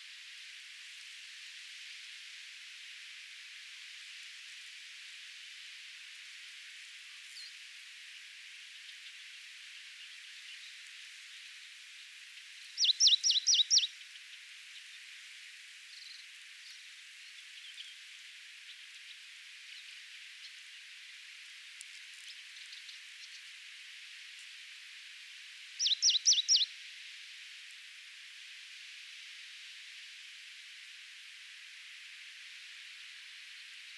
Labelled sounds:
Dusky Warbler (Phylloscopus fuscatus)
- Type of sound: song